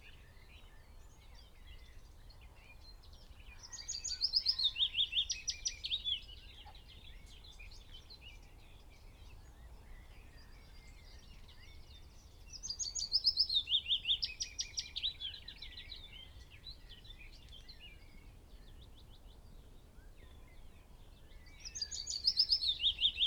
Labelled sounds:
Willow Warbler (Phylloscopus trochilus)
- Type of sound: song